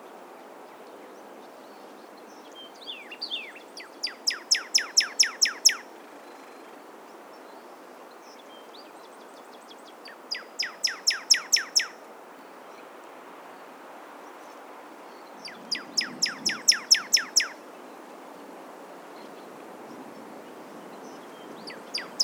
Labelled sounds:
Pyrrhuloxia (Cardinalis sinuatus)
- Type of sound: song